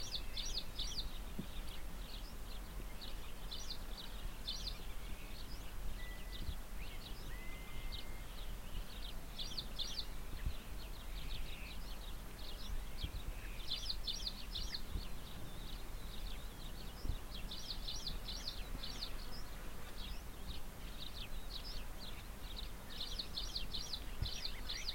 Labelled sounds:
Spanish Sparrow (Passer hispaniolensis)
- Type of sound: song
- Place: Vegas del Alagón (near Torrejoncillo), Cáceres, Extremadura, Spain
- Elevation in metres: 300
- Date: 2021-05-26 19:00